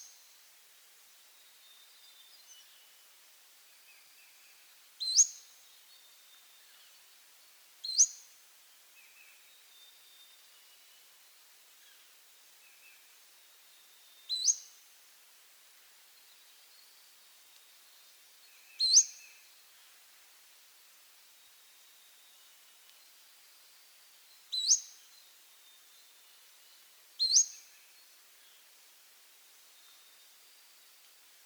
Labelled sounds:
Pacific-slope Flycatcher (Empidonax difficilis)
- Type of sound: male position note